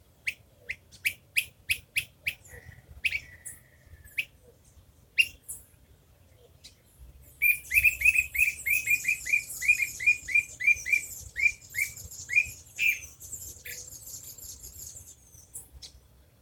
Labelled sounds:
Brown-crested Flycatcher (Myiarchus tyrannulus)
- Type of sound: song
- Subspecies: bahiae
- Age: adult
- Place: Jaboticabal, Jaboticabal, São Paulo, Brazil
- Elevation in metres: 600
- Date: 2017-09-28 06:17